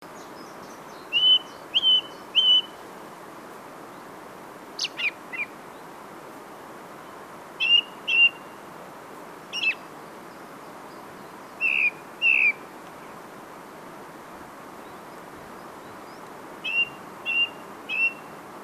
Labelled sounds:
Ring Ouzel (Turdus torquatus)
- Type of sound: song
- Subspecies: amicorum
- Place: Stepantsminda (Kazbegi), Caucasius Mountains, Georgia
- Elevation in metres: 2200
- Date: 2013-05-06 06:00